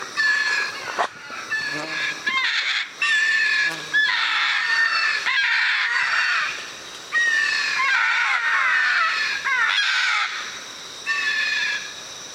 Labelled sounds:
Red-throated Caracara (Ibycter americanus)
- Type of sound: call
- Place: Roura, Roche Tablon, French Guiana
- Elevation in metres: 40
- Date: 2022-11-01 09:00